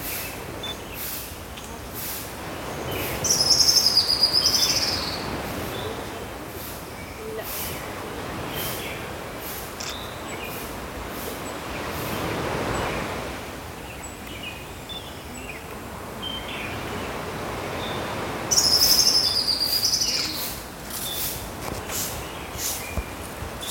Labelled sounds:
Violet Cuckoo (Chrysococcyx xanthorhynchus)
- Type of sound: song
- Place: South Andaman, Andaman and Nicobar Islands, India
- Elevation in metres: 10
- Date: 2019-08-14 10:30